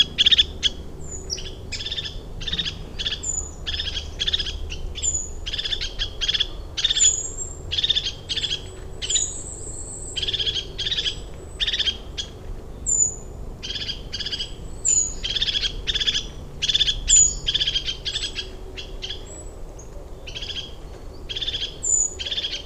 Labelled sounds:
European Crested Tit (Lophophanes cristatus)
- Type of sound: alarm call